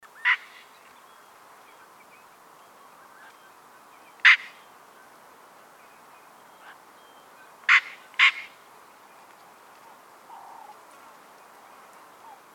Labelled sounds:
Southern Black Korhaan (Afrotis afra)
- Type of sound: call, song
- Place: West Coast National Park, Western Cape, South Africa
- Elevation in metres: 3
- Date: 2019-10-19 16:38